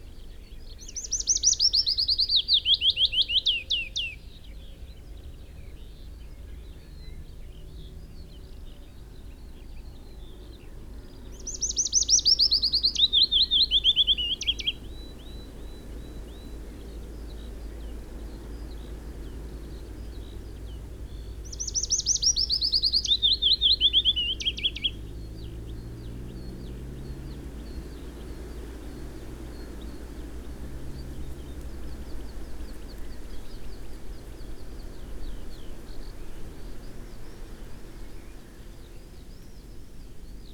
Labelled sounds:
Willow Warbler (Phylloscopus trochilus)
- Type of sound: song